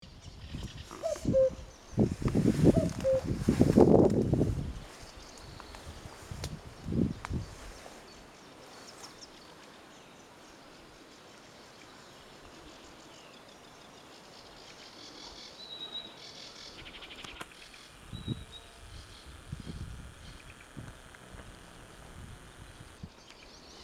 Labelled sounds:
Common Cuckoo (Cuculus canorus)
- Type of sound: song
- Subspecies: canorus
- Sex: male
- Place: Toky, Pidvolochys'kyi district, Ternopil's'ka oblast, Ukraine
- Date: 2017-05-14 11:20